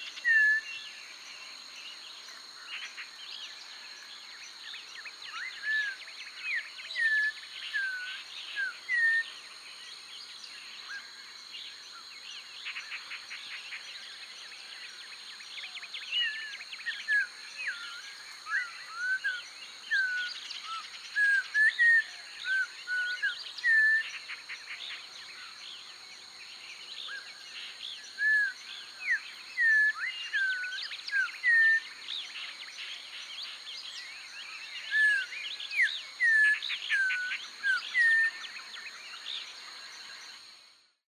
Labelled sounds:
Audubon's Oriole (Icterus graduacauda)
- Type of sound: song